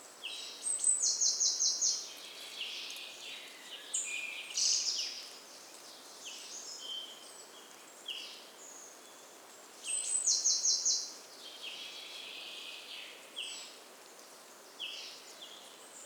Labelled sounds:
Eurasian Blue Tit (Cyanistes caeruleus)
- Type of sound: song